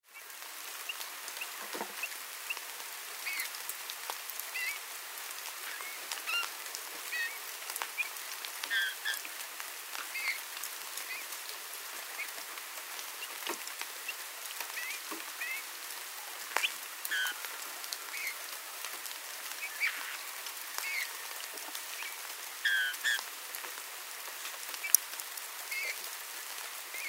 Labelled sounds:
Eurasian Bullfinch (Pyrrhula pyrrhula)
- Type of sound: song
- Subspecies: pyrrhula
- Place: Jaszczów, Poland
- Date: 2009-12-28 10:00
- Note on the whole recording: winter subsong (male) Subspecies probable - winterig birds